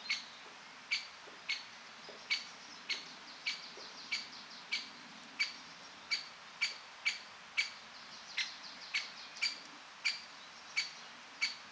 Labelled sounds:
Great Spotted Woodpecker (Dendrocopos major)
- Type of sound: call